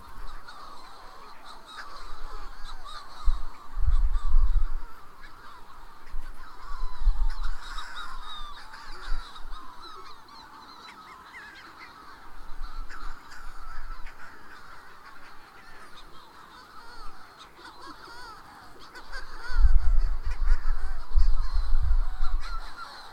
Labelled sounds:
Manx Shearwater (Puffinus puffinus)